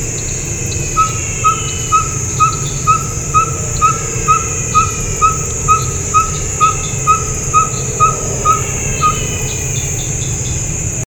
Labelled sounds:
Ferruginous Pygmy Owl (Glaucidium brasilianum)
- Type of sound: song